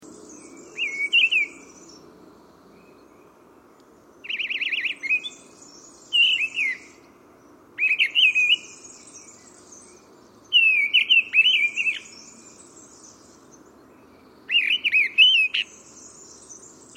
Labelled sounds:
Mistle Thrush (Turdus viscivorus)
- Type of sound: song
- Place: Coll del Bruc, Anoia, Catalunya, Spain
- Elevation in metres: 650
- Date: 2017-03-05 10:34